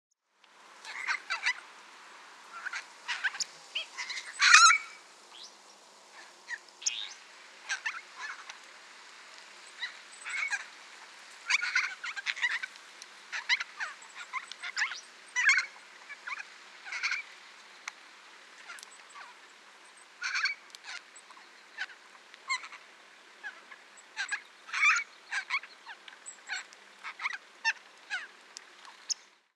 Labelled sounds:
Major Mitchell's Cockatoo (Lophochroa leadbeateri)
- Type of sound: call
- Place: Bowra Station, near Cunnamulla, Queensland, Australia
- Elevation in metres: 200
- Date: 2018-08-20 09:00